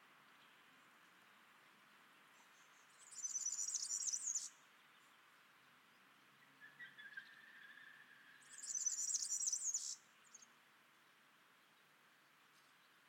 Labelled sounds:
European Serin (Serinus serinus)
- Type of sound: song